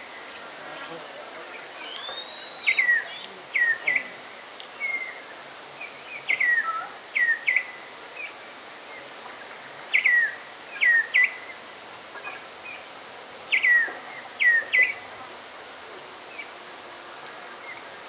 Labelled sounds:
African Emerald Cuckoo (Chrysococcyx cupreus)
- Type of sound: song